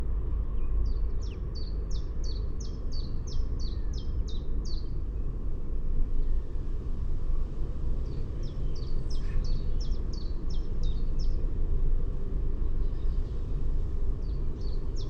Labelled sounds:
Common Chiffchaff (Phylloscopus collybita)
- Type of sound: song
- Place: Neu Wulmstorf (Harburg, Niedersachsen), Germany
- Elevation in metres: 10
- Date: 2020-03-18 06:00